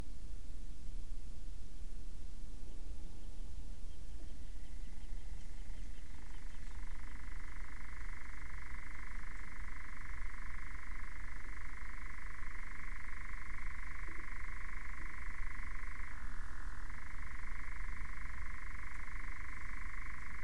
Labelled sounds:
European Nightjar (Caprimulgus europaeus)
- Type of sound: call, song
- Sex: male
- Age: adult
- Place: Bishops Wood, near Chipnall, Shropshire/Staffordshire, England, United Kingdom
- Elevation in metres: 140
- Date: 2020-05-27 03:00
- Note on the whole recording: Song, wing clap and call